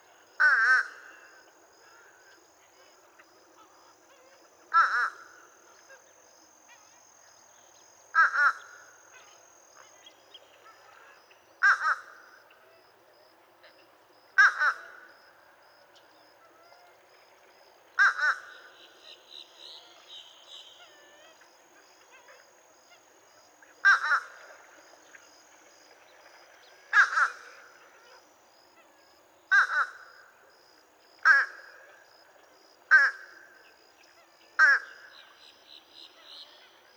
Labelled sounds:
Fish Crow (Corvus ossifragus)
- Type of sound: call